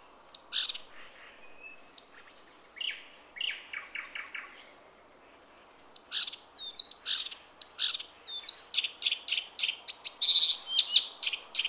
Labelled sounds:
Blyth's Reed Warbler (Acrocephalus dumetorum)